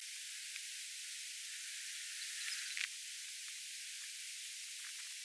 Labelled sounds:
Horned Lark (Eremophila alpestris)
- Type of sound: song
- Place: Otonabee-South Monaghan (near Peterborough), Peterborough County, Ontario, Canada
- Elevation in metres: 220
- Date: 2016-03-08 13:00
- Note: Awfull recording of singing Horned Lark...but first one I have ever captured. Singing from corn stubble on one side and no till corn field on other. Wind made recording challenging. High pass filter and very amplified